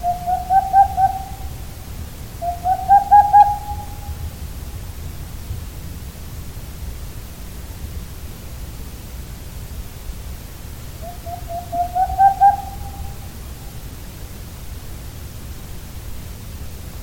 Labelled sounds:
Boreal Owl (Aegolius funereus)
- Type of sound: call, song
- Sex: male
- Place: Puszcza Bydgoska, Nadleśnictwo Cierpiszewo, Poland
- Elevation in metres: 40
- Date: 2023-03-22 20:00
- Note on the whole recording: Reaction of a Boreal Owl to the courtship of Long-eared Owls in this same area